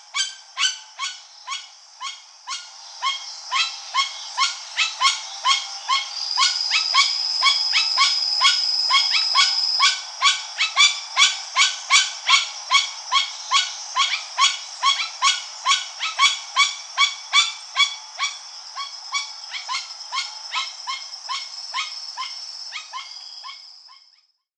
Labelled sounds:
Rufous-headed Chachalaca (Ortalis erythroptera)
- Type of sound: call